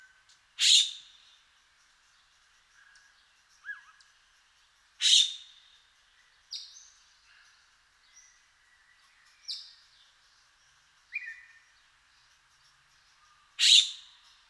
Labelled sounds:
Woodhouse's Scrub Jay (Aphelocoma woodhouseii)
- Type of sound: call
- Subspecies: sumichrasti
- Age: adult
- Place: Lomas de Bezares Miguel Hidalgo Mexico city, Mexico
- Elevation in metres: 2500
- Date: 2020-07-12 07:30